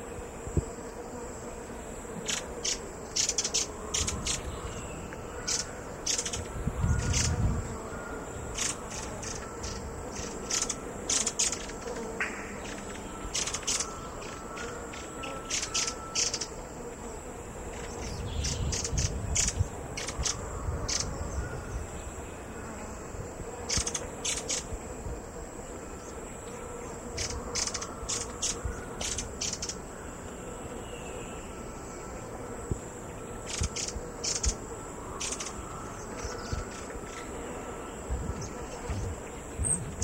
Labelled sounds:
Emperor Fairywren (Malurus cyanocephalus)
- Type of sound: song